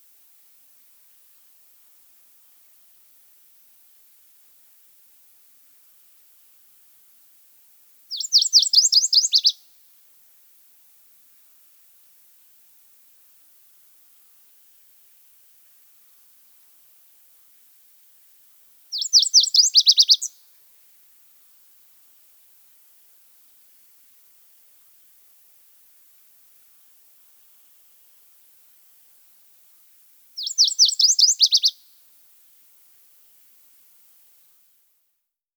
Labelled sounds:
Lazuli Bunting (Passerina amoena)
- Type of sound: song